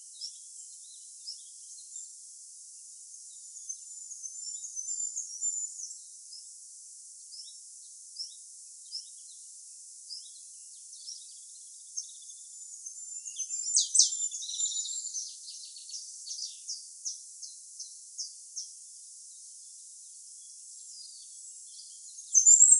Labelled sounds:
Goldcrest (Regulus regulus)
- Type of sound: song